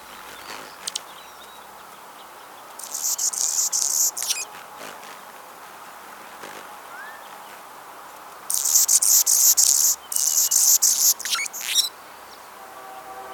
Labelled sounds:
Anna's Hummingbird (Calypte anna)
- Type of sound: call